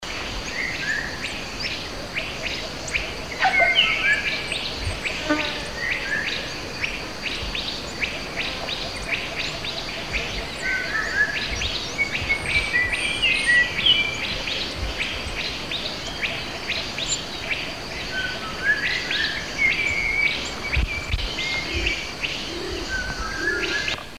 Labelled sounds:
Grand Rhabdornis (Rhabdornis grandis)
- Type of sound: song?
- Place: Luzon, Cagayan Province, Isabella, Sierra Madre Mts., Mt. Hamut, Philippines